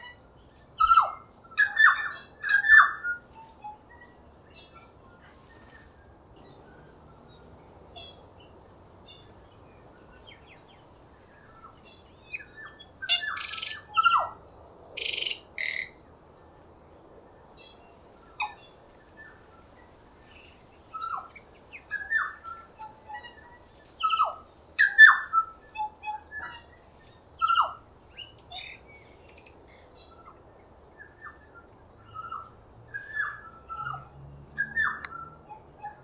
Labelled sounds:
Tui (Prosthemadera novaeseelandiae)
- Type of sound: song
- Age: adult
- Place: Waikanae, Kapiti Coast District, Wellington, New Zealand
- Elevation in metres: 10
- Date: 2013-06-05 11:00
- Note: Recorded at Parkland Village at Waikanae on the Kapiti Coast. Example of part of the song range for this dialect on this section of coast, on the south-western North Island. Directly across from this location, off the coast is the large sanctuary island of Kapiti. I'm planning a trip over to the island in 2024 to see if the Kapiti Island dialect is the same as the coast dialect. I have listened to historical recordings of Tui on Kapiti Island recorded about 60 years ago. That particular dialect no longer exists anywhere in New Zealand, showing that the regional dialects change not only geographically, but over time too